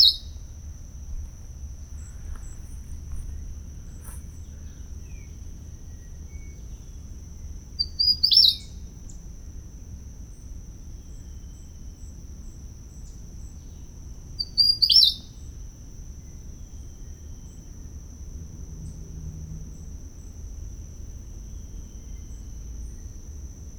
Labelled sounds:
Isthmian Wren (Cantorchilus elutus)
- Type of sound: song